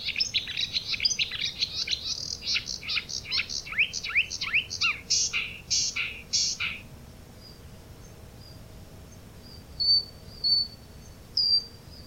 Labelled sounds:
Marsh Warbler (Acrocephalus palustris)
- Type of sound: song